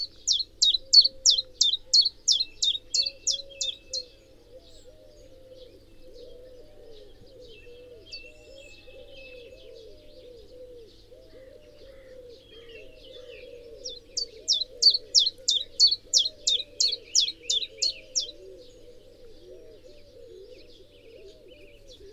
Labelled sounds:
Common Chiffchaff (Phylloscopus collybita)
- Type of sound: song
- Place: Ryedale District (near Helperthorpe), North Yorkshire, England, United Kingdom
- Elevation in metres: 80
- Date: 2017-06-25 06:50